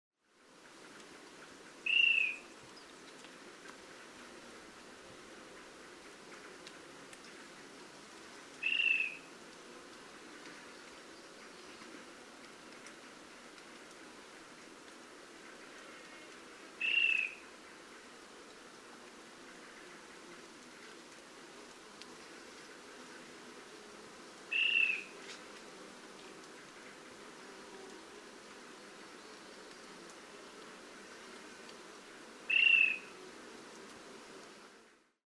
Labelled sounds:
Perija Antpitta (Grallaria saltuensis)